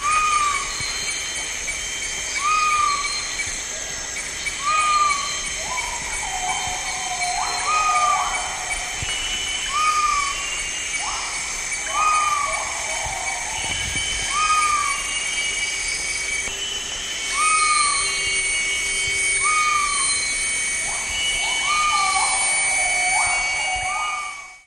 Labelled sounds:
Giant Pitta (Hydrornis caeruleus)
- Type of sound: song
- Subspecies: caeruleus
- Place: Johor, Panti Forest Reserve, Ridge Trail, Malaysia
- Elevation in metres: 60
- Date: 2011-04-03 10:30